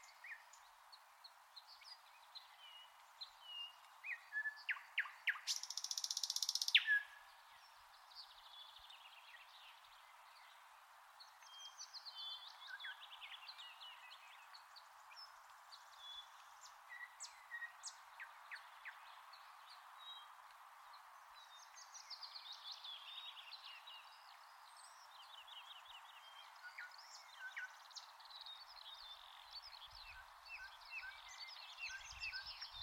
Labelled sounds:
Thrush Nightingale (Luscinia luscinia)
- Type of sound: song